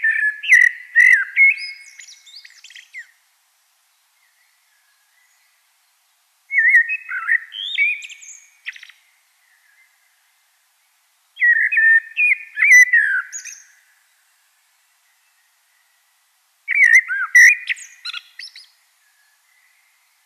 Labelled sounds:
Common Blackbird (Turdus merula)
- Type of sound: song